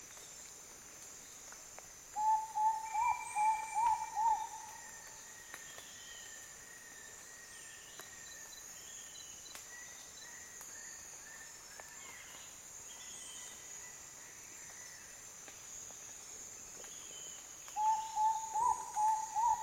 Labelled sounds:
Spotted Antpitta (Hylopezus macularius)
- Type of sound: song
- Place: Km12, Piste de la Crique Dardanelles, Mana, French Guiana
- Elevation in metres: 72
- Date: 2012-12-26 06:36
- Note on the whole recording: Distance to mic. 12m. Natural dawn song, from perch 2.5m above ground. Same individual as XC122497. Sang near-continuously from 0608 to about 0845